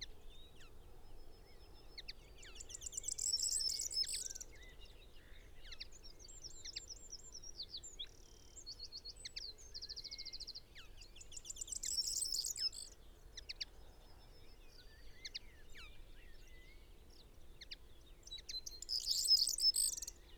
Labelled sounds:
Common Linnet (Linaria cannabina)
- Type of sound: call, song
- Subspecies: cannabina
- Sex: male
- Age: adult
- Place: Ryedale District (near West Lutton), North Yorkshire, England, United Kingdom
- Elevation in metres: 90
- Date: 2022-05-30 07:28
- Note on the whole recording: Linnet song ... call ... not edited ... background noise